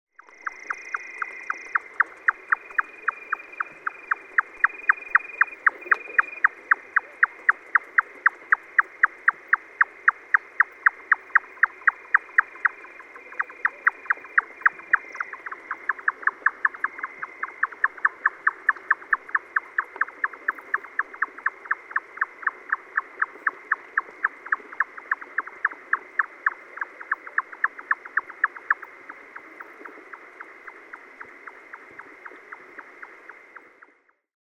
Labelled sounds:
Swamp Nightjar (Caprimulgus natalensis)
- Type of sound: song
- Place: Mutinondo Wilderness area, Northern Province, Zambia
- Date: 2016-09-13 19:00